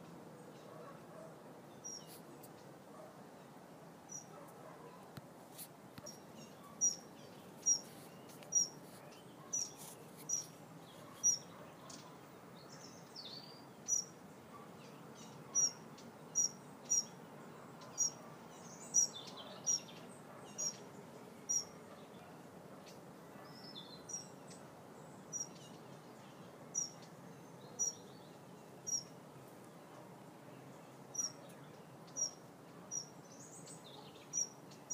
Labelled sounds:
Dunnock (Prunella modularis)
- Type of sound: call